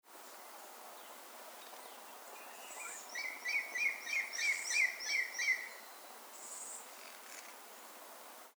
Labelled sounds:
Great Thrush (Turdus fuscater)
- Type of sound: call
- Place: Reserva Rio Blanco, Aguas de Manizales, Manizales, Colombia
- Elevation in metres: 2200
- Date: 2017-02-01 16:31